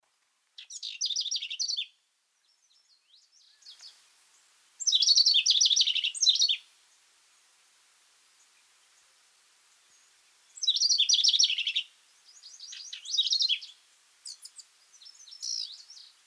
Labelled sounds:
House Wren (Troglodytes aedon)
- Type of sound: call, song
- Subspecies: parkmanii
- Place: Old Mission Dam, San Diego River, San Diego County, United States
- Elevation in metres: 100
- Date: 1995-06-11
- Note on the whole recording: 2nd recording of this individual (with XC351127)